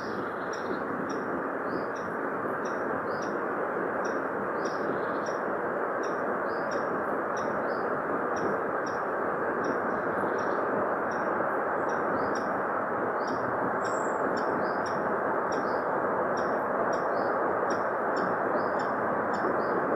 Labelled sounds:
Grey-headed Woodpecker (Picus canus)